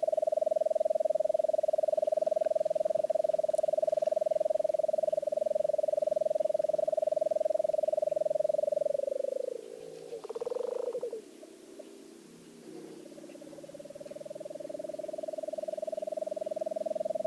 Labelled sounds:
Lesser Nighthawk (Chordeiles acutipennis)